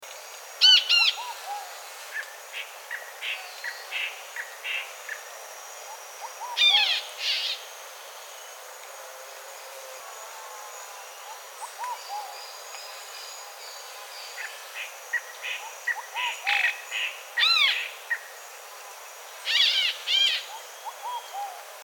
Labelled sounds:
Guianan Streaked Antwren (Myrmotherula surinamensis)
- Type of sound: call
- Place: road to the Rio Cuyuni east of Tumeremo, Bolivar, Venezuela
- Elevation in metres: 200
- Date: 2006-12-30 08:50